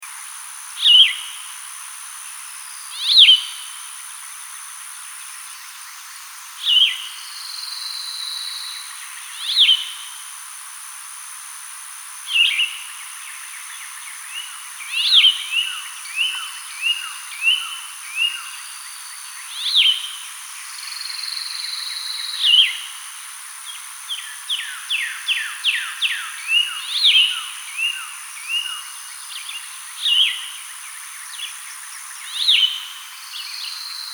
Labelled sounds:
Yellow-throated Vireo (Vireo flavifrons)
- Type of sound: song
- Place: Jasper, Jasper County, Texas, United States
- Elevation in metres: 30
- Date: 2018-05-31 10:54
- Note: Yellow-throated Vireo recorded at Sandy Creek Park Jasper County TX. 1000 Hz high pass filter applied and volume normalized